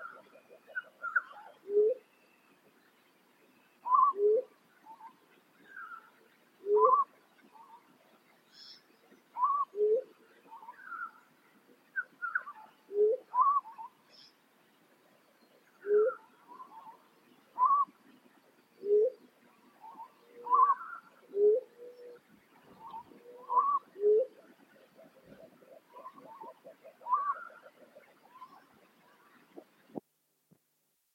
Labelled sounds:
Wetar Ground Dove (Pampusana hoedtii)
- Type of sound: song